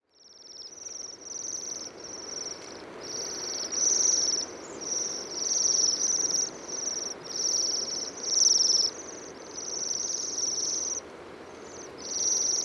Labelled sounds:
Bohemian Waxwing (Bombycilla garrulus)
- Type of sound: call, flight call
- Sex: female, male
- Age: juvenile
- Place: Landsort, Nynäshamn Municipality, Stockholms län, Sweden
- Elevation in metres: 10
- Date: 2023-11-12 11:30
- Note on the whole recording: Resting flock on Baltic Island!